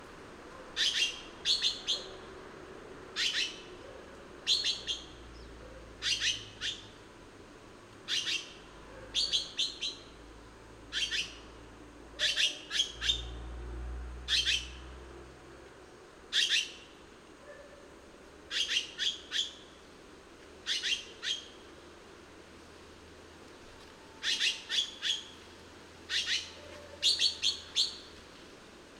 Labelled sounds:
Taiwan Blue Magpie (Urocissa caerulea)
- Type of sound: call
- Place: Meishan, Taiwan
- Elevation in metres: 850
- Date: 2021-03-18 16:30